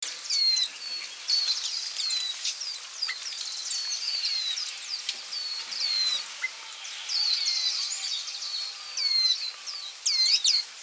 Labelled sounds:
Abyssinian White-eye (Zosterops abyssinicus)
- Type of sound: call
- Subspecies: arabs
- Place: Wadi Darbat, Dhofar, Oman
- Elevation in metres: 280
- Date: 2018-01-28 12:00